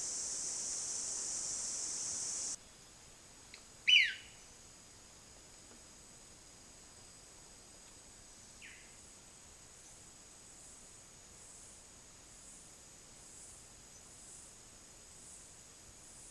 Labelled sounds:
Brownish Twistwing (Cnipodectes subbrunneus)